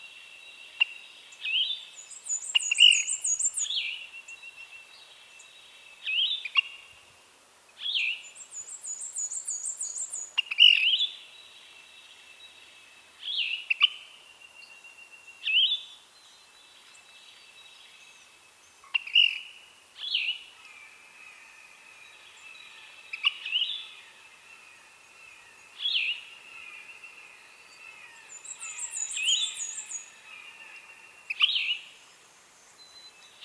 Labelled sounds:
Yellow-throated Vireo (Vireo flavifrons)
- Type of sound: song